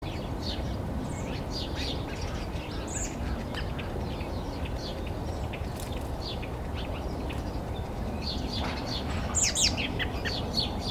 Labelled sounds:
American Robin (Turdus migratorius)
- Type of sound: call
- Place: Oyster Bay (near Lattingtown), Nassau, New York, United States
- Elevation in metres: 10
- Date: 2015-03-12 09:00